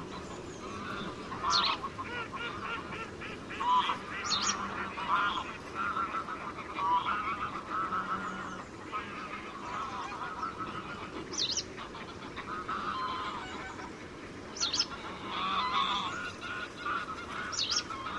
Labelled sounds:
White Wagtail (Motacilla alba)
- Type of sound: call